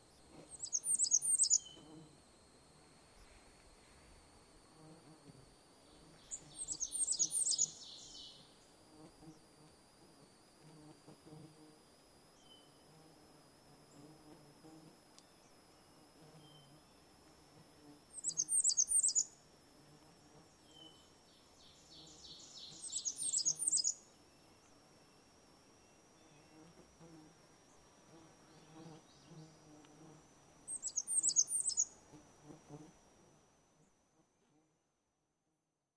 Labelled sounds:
Blackburnian Warbler (Setophaga fusca)